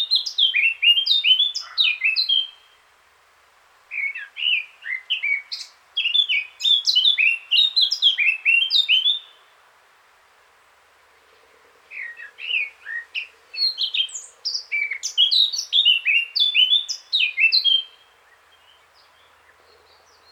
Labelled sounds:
Eurasian Blackcap (Sylvia atricapilla)